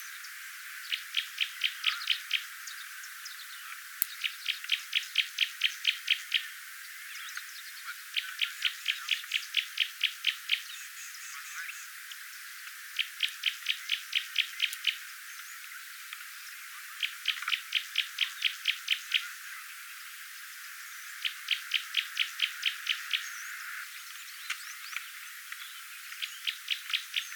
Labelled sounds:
Grey-backed Camaroptera (Camaroptera brevicaudata)
- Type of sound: song
- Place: Babati, Manyara Region, Tanzania
- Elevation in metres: 950
- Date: 2018-06-13 12:00
- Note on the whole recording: At a picnic stop on the road to Tarangire